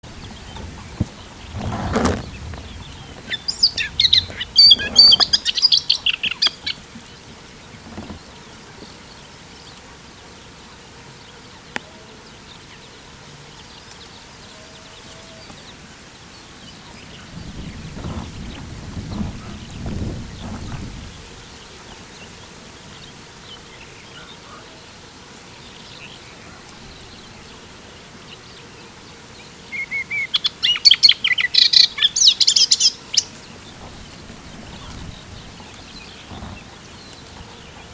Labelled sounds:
Moustached Warbler (Acrocephalus melanopogon)
- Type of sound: call, song
- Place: Priyutnoye, Priyutnenskiy rayon, Respublika Kalmykiya, Russian Federation
- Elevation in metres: 20
- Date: 2017-04-13 19:00